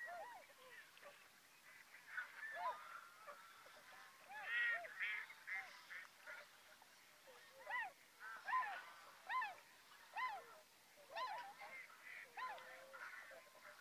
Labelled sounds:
Tundra Swan (Cygnus columbianus)